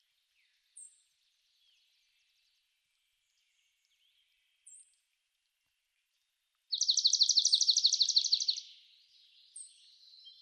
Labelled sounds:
Swamp Sparrow (Melospiza georgiana)
- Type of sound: song